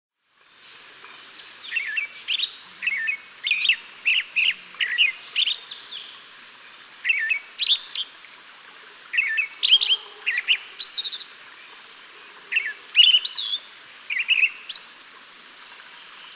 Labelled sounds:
Tickell's Thrush (Turdus unicolor)
- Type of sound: song
- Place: Sattal, Nainital, Uttarakhand, India
- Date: 2019-04-13 18:00